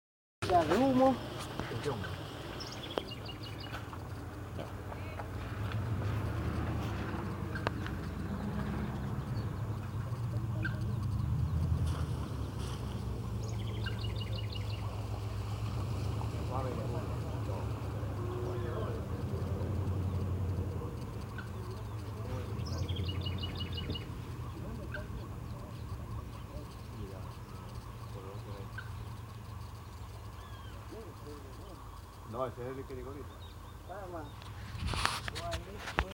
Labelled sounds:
Limpkin (Aramus guarauna)
- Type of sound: call
- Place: Monumento Natural Cerro Maria Lionza, Yaracuy, Venezuela
- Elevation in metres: 300
- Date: 2019-08-14 13:00
- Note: Bosque ribereño, epoca lluviosa